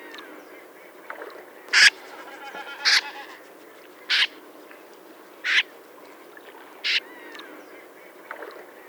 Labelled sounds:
Common Snipe (Gallinago gallinago)
- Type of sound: flight call
- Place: Diaccia Botrona marsh, Castiglione della Pescaia, Italy
- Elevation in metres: 0
- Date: 2013-11-02 07:00